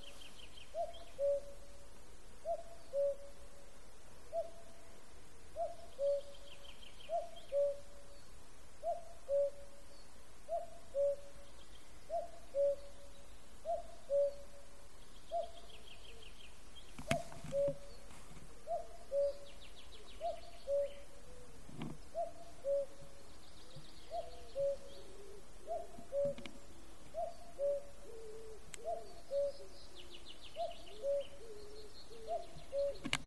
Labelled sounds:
Common Cuckoo (Cuculus canorus)
- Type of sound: song